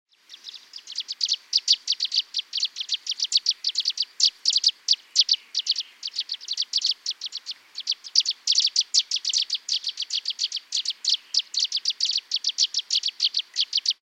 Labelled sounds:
Tickell's Leaf Warbler (Phylloscopus affinis)
- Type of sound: call
- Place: Kanda Shan pass, Nangqian, Qinghai, China
- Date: 2019-07-13 11:00
- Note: Birds alarming due to presence of a Grey-backed Shrike